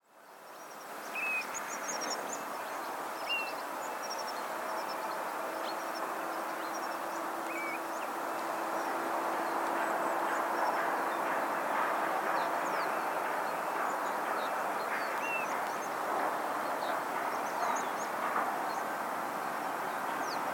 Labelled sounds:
European Golden Plover (Pluvialis apricaria)
- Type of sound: flight call
- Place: Vuosaari, Helsinki, Uusimaa, Finland
- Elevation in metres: 40
- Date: 2021-09-17 07:55